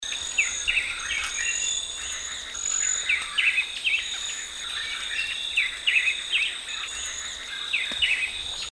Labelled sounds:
Red-tailed Greenbul (Criniger calurus)
- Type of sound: song
- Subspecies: calurus
- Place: Korup National Park, Cameroon
- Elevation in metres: 100
- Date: 2012-03-29
- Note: space between songs shorted when I cut out another species